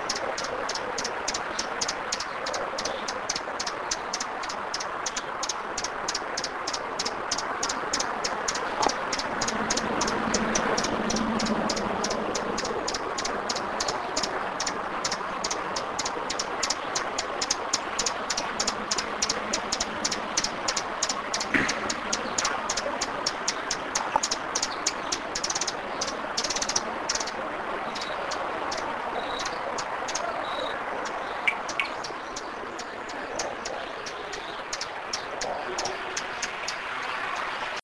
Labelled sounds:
Rufous-tailed Hummingbird (Amazilia tzacatl)
- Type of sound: song